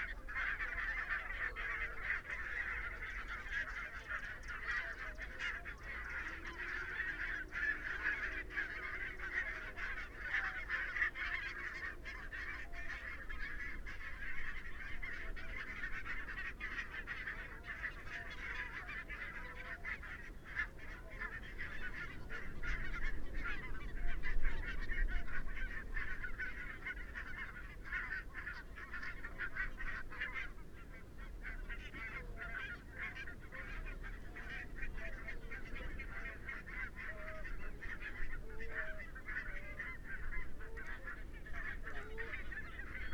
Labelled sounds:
Barnacle Goose (Branta leucopsis)